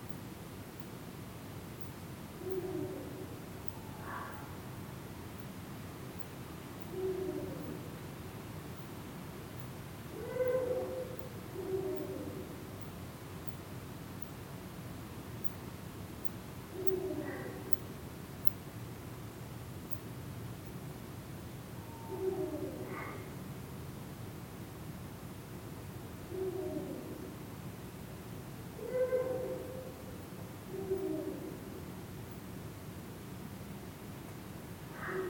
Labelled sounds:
Eurasian Eagle-Owl (Bubo bubo)